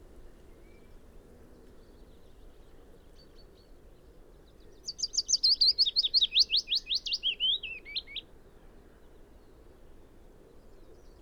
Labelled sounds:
Willow Warbler (Phylloscopus trochilus)
- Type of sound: song